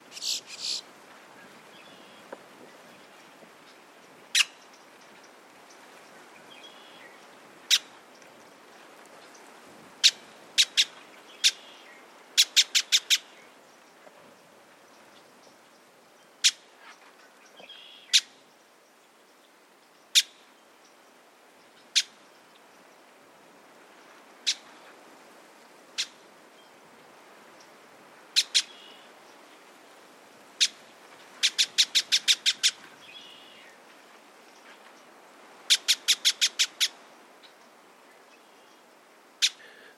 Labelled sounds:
Boat-tailed Grackle (Quiscalus major)
- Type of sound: call
- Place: Pecan Island - Front Ridge Rd, United States
- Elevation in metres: 0
- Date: 2016-02-16 11:30
- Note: Calling from top of an Oak tree. High pass filter ran and amplified. Same individual as XC387123